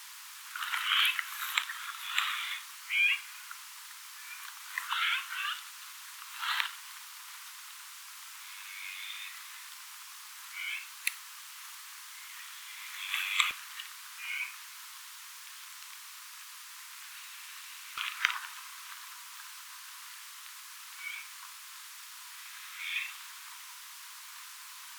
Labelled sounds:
Azure-winged Magpie (Cyanopica cyanus)
- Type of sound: call
- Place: Lazo, Lazovskiy rayon, Primorskiy kray, Russian Federation
- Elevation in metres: 240
- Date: 2001-11-30 14:00